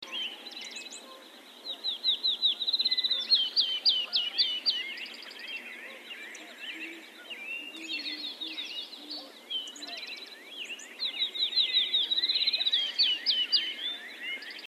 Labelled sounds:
Field Sparrow (Spizella pusilla)
- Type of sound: dawn song
- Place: Prime Hook, DE, United States
- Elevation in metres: 3
- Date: 2011-05-01